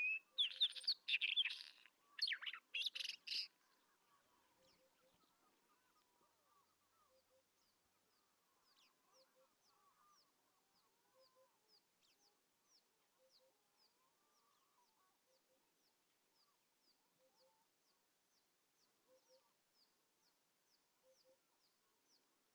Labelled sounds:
Isabelline Wheatear (Oenanthe isabellina)